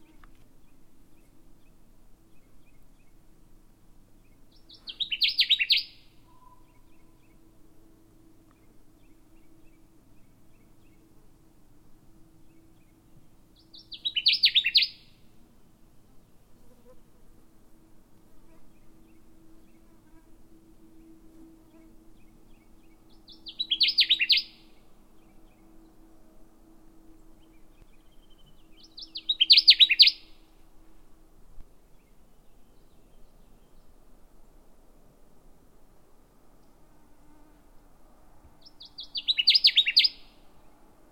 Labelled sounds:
Connecticut Warbler (Oporornis agilis)
- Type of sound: song